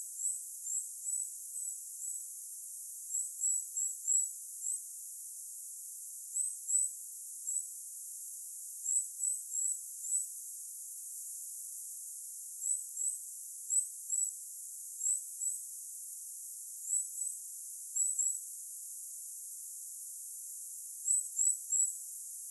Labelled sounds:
Goldcrest (Regulus regulus)
- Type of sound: call